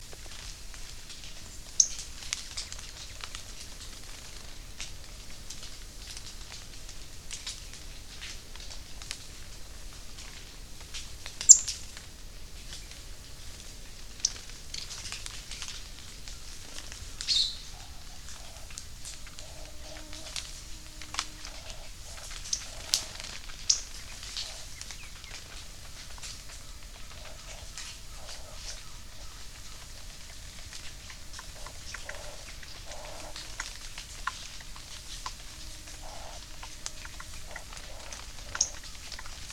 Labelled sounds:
Whiskered Myiobius (Myiobius barbatus)
- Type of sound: call
- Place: Itapoá - Volta Velha, Santa Catarina, Brazil
- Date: 2004-08-10 09:00
- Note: ID certainty 90%. (Archiv. tape 334 side A track 18 seq. A)